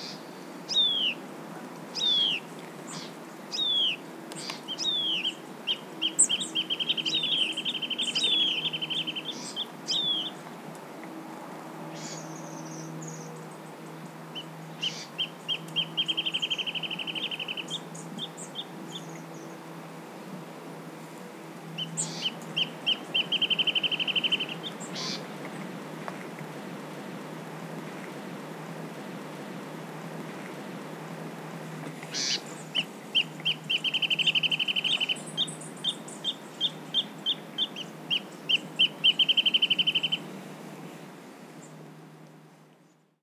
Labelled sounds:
Hutton's Vireo (Vireo huttoni)